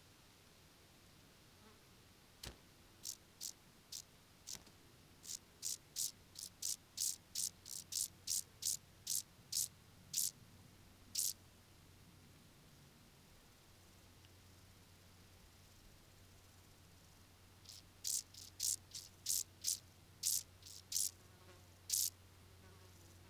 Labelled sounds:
Field Grasshopper (Chorthippus brunneus)